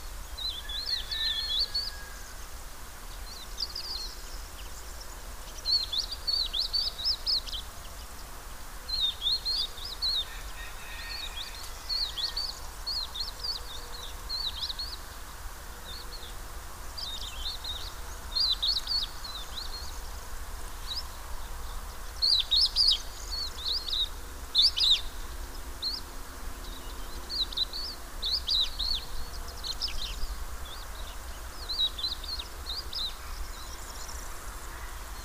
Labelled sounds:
Crested Lark (Galerida cristata)
- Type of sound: flight call